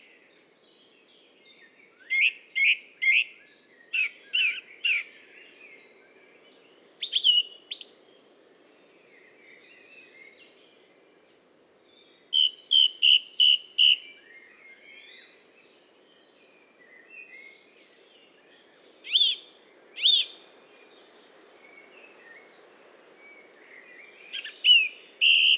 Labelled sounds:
Song Thrush (Turdus philomelos)
- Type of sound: song